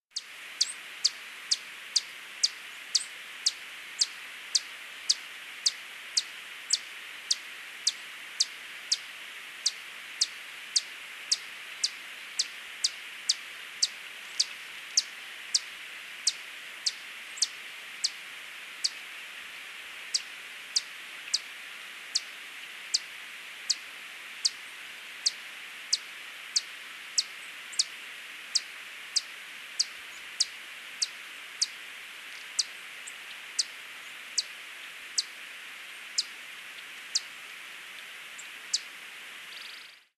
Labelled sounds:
Sparkling Violetear (Colibri coruscans)
- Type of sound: song
- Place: Apaya-Andamarca road, Junín, Peru
- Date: 2008-08-05 17:30
- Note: ID certainty 90%. (Archiv. tape 537 side A track 164 seq. A)